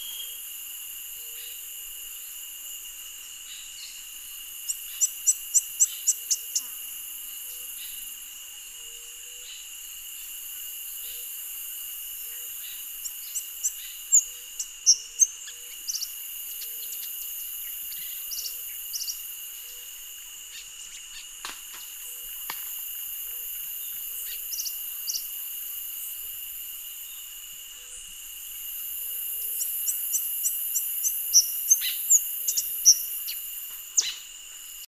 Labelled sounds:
Scaly-breasted Hummingbird (Phaeochroa cuvierii)
- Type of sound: song
- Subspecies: maculicauda
- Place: Las Esquinas Rainforest Lodge, Puntarenas, Costa Rica
- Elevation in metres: 100
- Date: 2011-02-07 09:40